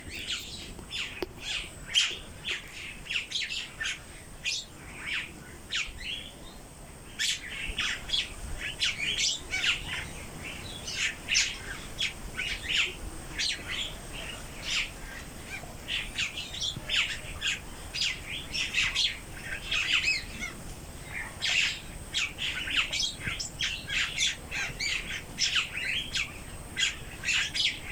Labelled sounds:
Lesser Blue-eared Starling (Lamprotornis chloropterus)
- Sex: female, male
- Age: adult
- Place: Bank of River Benue (near Jimeta), Adamawa, Nigeria
- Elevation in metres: 150
- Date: 2022-01-15 14:30